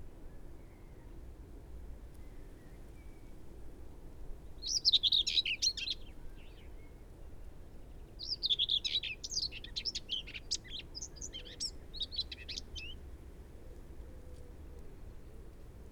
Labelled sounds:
Common Whitethroat (Curruca communis)
- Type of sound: song